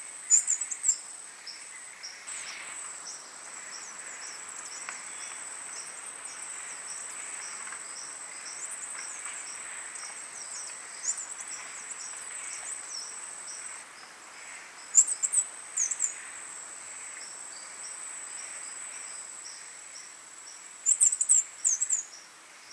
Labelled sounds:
Pale-tailed Barbthroat (Threnetes leucurus)
- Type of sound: call, song, calls and song at lek
- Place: Rio Chandless, Parque Estadual Chandless, Manoel Urbano, Acre, Brazil
- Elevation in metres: 190
- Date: 2008-02-16 10:50